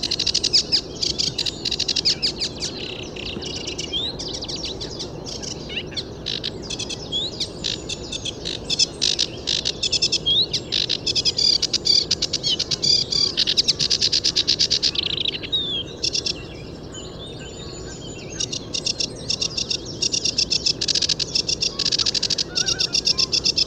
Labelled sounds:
Sedge Warbler (Acrocephalus schoenobaenus)
- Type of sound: song